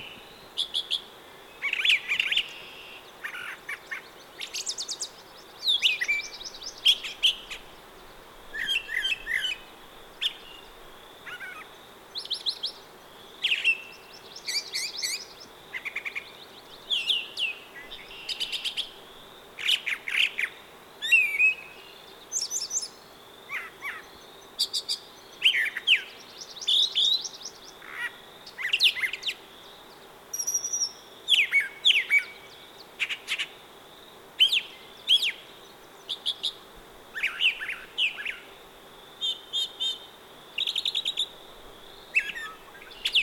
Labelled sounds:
Brown Thrasher (Toxostoma rufum)
- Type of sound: song